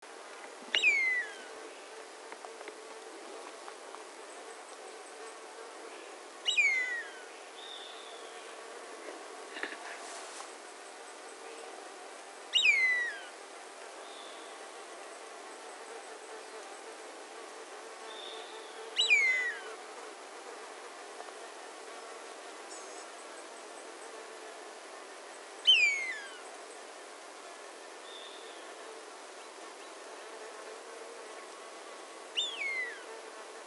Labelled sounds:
Crane Hawk (Geranospiza caerulescens)
- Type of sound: call
- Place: Estacion biologica de Chamela, Jalisco, Mexico
- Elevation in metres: 50
- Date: 2012-10-20 10:20